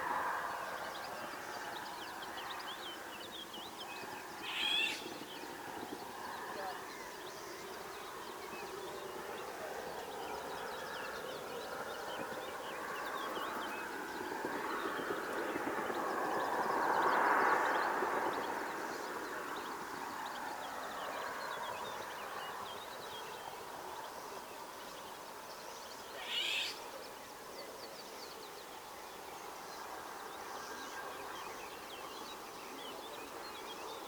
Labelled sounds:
Eurasian Golden Oriole (Oriolus oriolus)